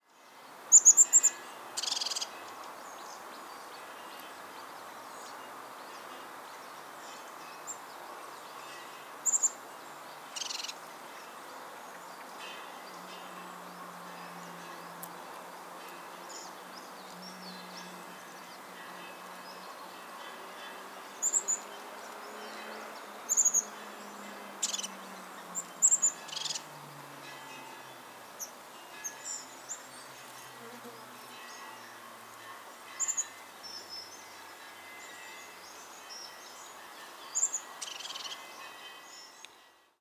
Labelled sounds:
European Crested Tit (Lophophanes cristatus)
- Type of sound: call
- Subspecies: weigoldi
- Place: Puerto de Navacerrada, Cercedilla, Comunidad de Madrid, Spain
- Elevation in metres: 1800
- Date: 2016-08-19 12:15